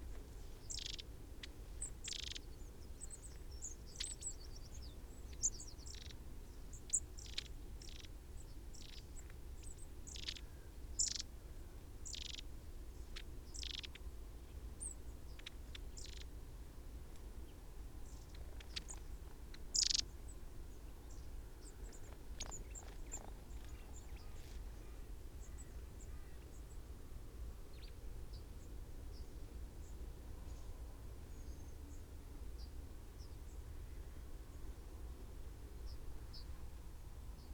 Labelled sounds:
Long-tailed Tit (Aegithalos caudatus)
- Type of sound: call